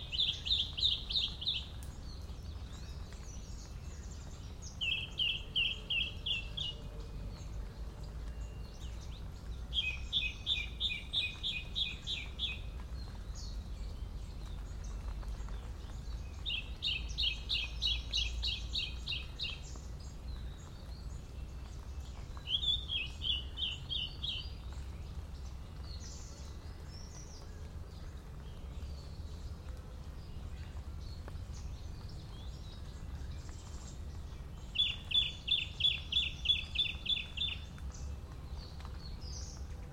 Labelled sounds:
Zappey's Flycatcher (Cyanoptila cumatilis)
- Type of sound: song